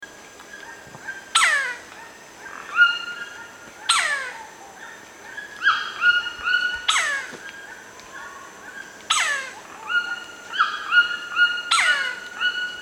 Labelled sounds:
Red-necked Woodpecker (Campephilus rubricollis)
- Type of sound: song
- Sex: female, male
- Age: adult
- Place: Reserva Biologica do Gurupi, Brazil
- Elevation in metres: 190
- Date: 2019-12-03 07:00